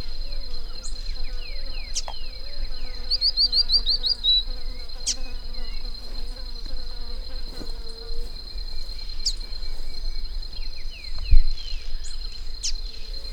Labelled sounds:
Tropical Gnatcatcher (Polioptila plumbea)
- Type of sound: song